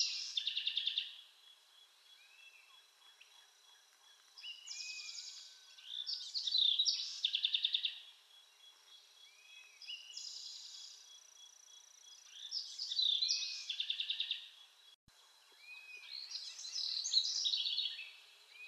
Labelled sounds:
House Wren (Troglodytes aedon)
- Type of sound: song